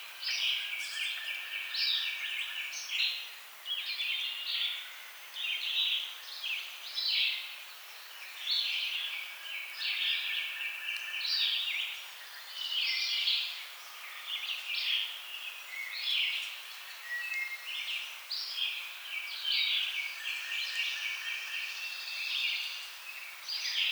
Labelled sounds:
Red-eyed Vireo (Vireo olivaceus)
- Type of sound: song
- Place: GWNF, Road 374, Shenandoah County, Virginia, United States
- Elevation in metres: 650
- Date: 2023-05-15 12:37